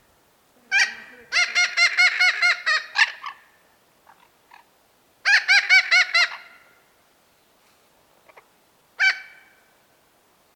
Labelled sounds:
Thick-billed Parrot (Rhynchopsitta pachyrhyncha)
- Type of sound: call